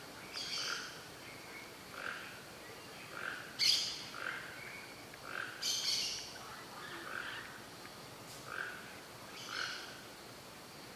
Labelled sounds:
Yellow-chevroned Parakeet (Brotogeris chiriri)
- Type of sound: call
- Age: adult
- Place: Condomínio Mansões do Araguaia - Nova Crixás, Goiás, Brazil
- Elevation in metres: 240
- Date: 2023-10-13 6:34
- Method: in the hand